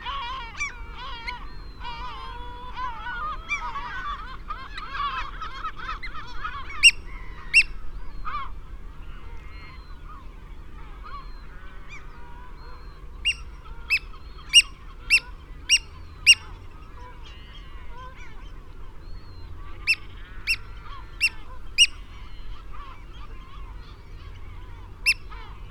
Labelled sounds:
Eurasian Oystercatcher (Haematopus ostralegus)